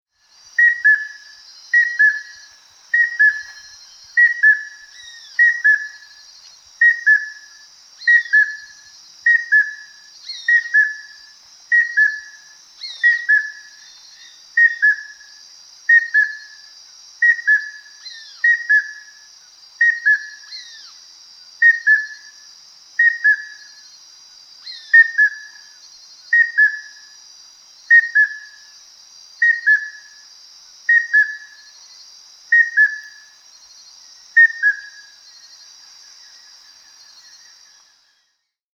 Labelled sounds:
Chestnut-headed Crake (Rufirallus castaneiceps)
- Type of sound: song
- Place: Allpahuayo - Mishana Reserve, Loreto, Peru
- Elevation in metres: 120
- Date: 2010-07-19 17:00